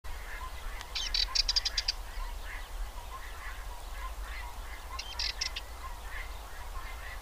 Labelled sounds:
Sardinian Warbler (Curruca melanocephala)
- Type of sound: call
- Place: espartinas, sevilla, andalucía, Spain
- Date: 2017-01-20